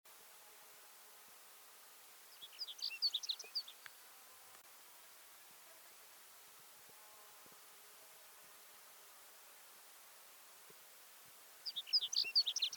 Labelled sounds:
Bell's Sparrow (Artemisiospiza belli)
- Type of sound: song
- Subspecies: belli
- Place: Meling Ranch, Sierra San Pedro Martir, Baja California, Mexico
- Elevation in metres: 600
- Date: 2006-05-08
- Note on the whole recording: 1st cut